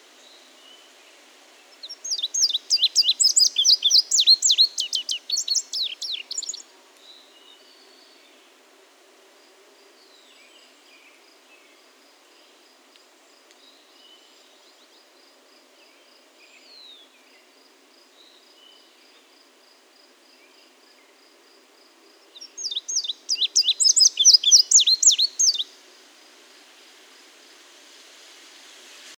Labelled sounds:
Indigo Bunting (Passerina cyanea)
- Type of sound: song